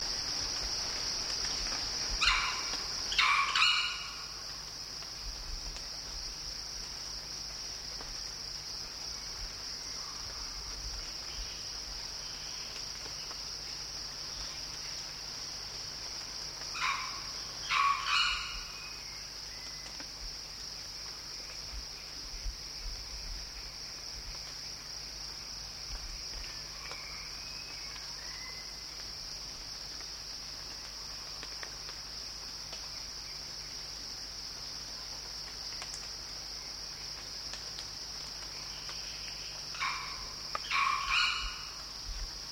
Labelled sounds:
Sri Lanka Junglefowl (Gallus lafayettii)
- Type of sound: song
- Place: Sinharaja, Sri Lanka
- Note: Previously published on AVoCet as AV5133. Certainty: 100%. ID determined by: not specifically indicated; recordist normally sees birds recorded and indicates if any question; distinctive. GPS: Estimate from Google Earth. Recorded May 2-5, 1997